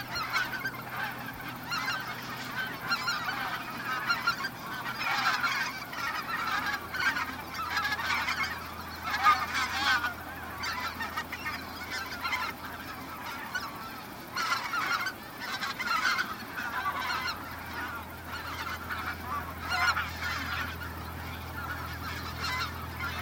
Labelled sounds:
Greater White-fronted Goose (Anser albifrons)
- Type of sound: call